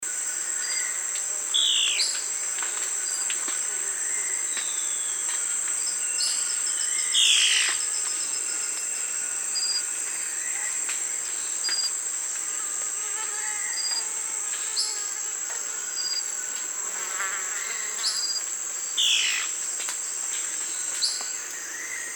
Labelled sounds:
Black-spotted Bare-eye (Phlegopsis nigromaculata)
- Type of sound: call, song
- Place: Cristalino Jungle Lodge, MT, Brazil
- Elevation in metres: 260
- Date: 2003-11-27 07:51